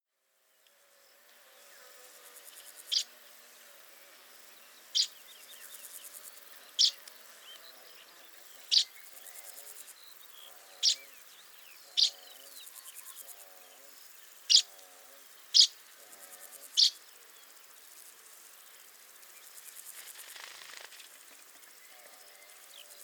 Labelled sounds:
Eurasian Tree Sparrow (Passer montanus)
- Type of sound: call
- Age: adult
- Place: Karcag, Karcag District, Jász-Nagykun-Szolnok, Hungary
- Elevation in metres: 80
- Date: 2021-07-06 9:02